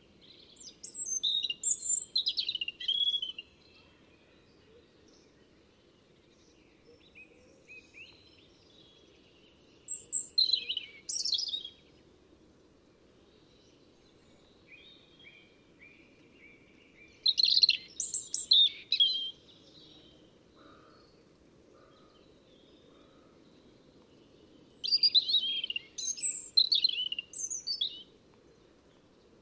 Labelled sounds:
European Robin (Erithacus rubecula)
- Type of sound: song